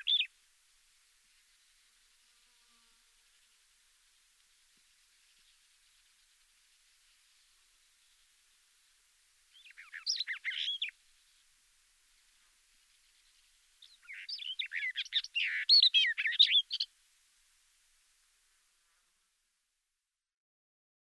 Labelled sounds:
Barred Warbler (Curruca nisoria)
- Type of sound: song